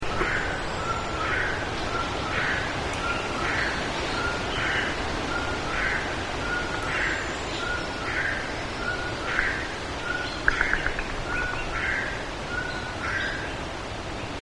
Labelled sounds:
Crimson-headed Partridge (Haematortyx sanguiniceps)
- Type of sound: song
- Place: Mount Kinabalu, Jalan Kinabalu, Sabah, Malaysia
- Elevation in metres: 1800
- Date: 2016-01-27 07:30